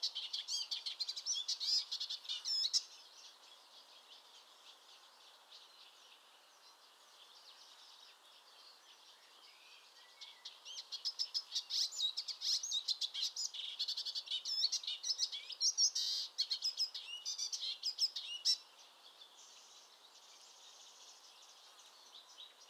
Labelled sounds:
Western Olivaceous Warbler (Iduna opaca)
- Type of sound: song